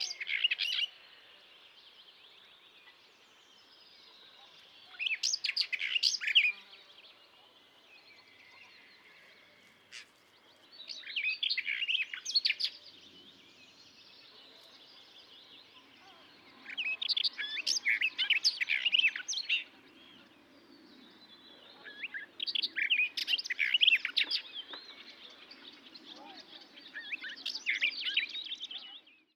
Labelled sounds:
Barred Warbler (Curruca nisoria)
- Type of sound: song